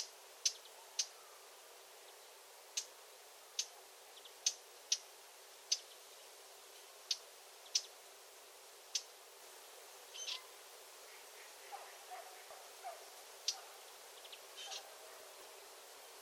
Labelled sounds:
Eurasian Blackcap (Sylvia atricapilla)
- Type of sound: call